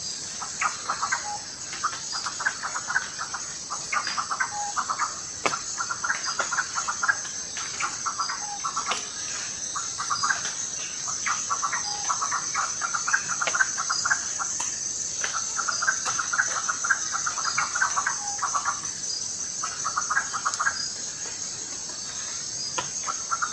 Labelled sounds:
Song Wren (Cyphorhinus phaeocephalus)
- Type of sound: song
- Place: Pipeline Road, Soberania National Park, Panama
- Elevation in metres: 70
- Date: 2020-07-21 08:32